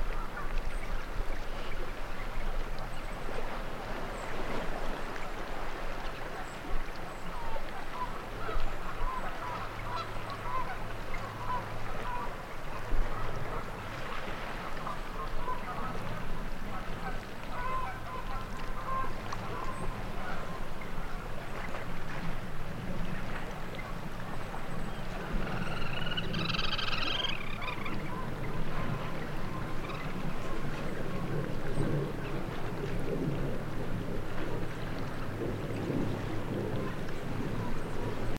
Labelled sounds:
Surfbird (Calidris virgata)
- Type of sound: call